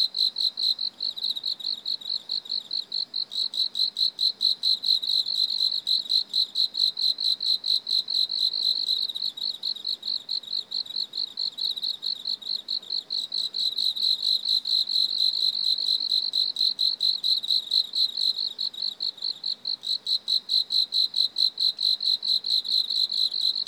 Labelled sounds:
Japanese burrowing cricket (Velarifictorus micado)
- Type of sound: calling song